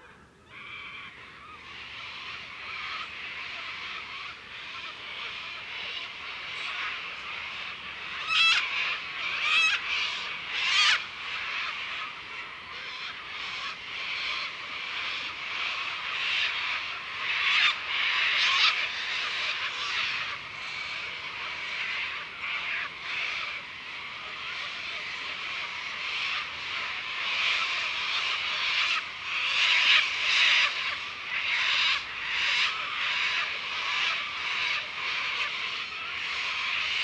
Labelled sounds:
Sulphur-crested Cockatoo (Cacatua galerita)